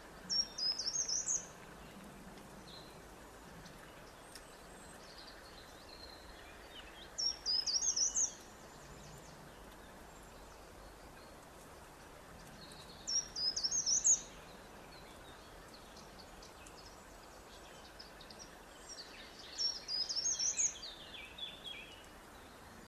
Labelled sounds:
Short-toed Treecreeper (Certhia brachydactyla)